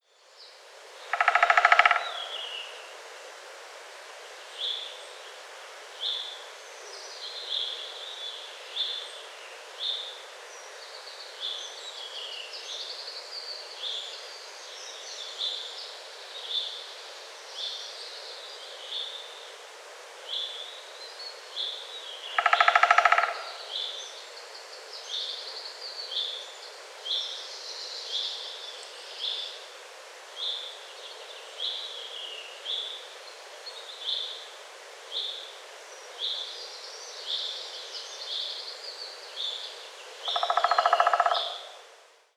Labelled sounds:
Eurasian Three-toed Woodpecker (Picoides tridactylus)
- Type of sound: drumming
- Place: Tromsdalen, Verdal, Nord-Trøndelag, Norway
- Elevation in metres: 260
- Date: 2015-05-18 06:00